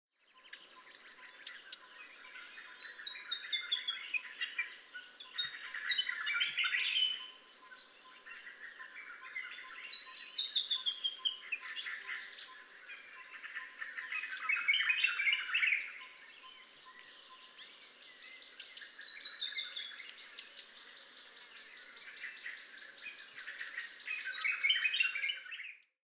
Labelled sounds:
Olive Sunbird (Cyanomitra olivacea)
- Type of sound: song
- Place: Mad Man's crossing, Jimbe drainage, North-western province, Zambia
- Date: 2019-09-22 07:30